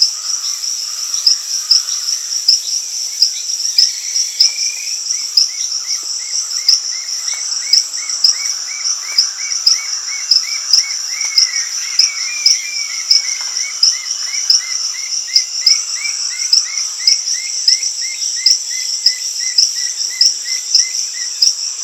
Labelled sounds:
Rufous-capped Nunlet (Nonnula ruficapilla)
- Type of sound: song